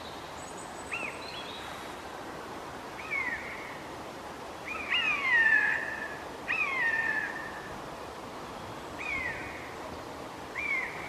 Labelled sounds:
Common Buzzard (Buteo buteo)
- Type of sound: call